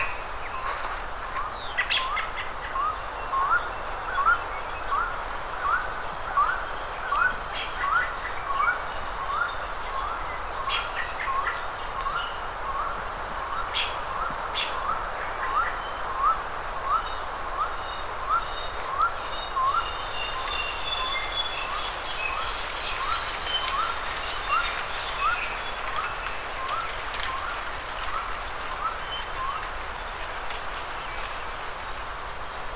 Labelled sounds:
Long-tailed Wood Partridge (Dendrortyx macroura)
- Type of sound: song
- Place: Cerro San Felipe (La Cumbre), Oaxaca 2600 -, Mexico
- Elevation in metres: 2800
- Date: 2001-03-21 06:30